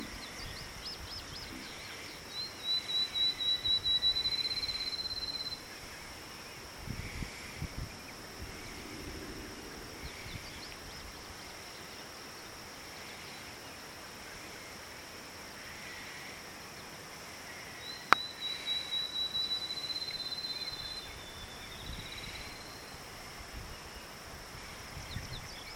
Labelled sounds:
Field Sparrow (Spizella pusilla)
- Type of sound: song
- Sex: male
- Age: adult
- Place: Miami Township (near Cleves), Hamilton County, Ohio, United States
- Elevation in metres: 240
- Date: 2023-05-31 08:59
- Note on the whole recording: Two birds singing in field characterized by scattered deciduous trees and dense thicket shrubbery